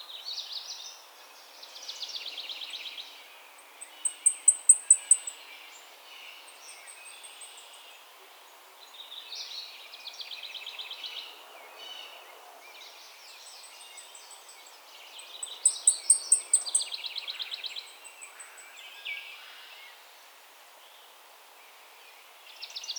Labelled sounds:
Blackpoll Warbler (Setophaga striata)
- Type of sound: song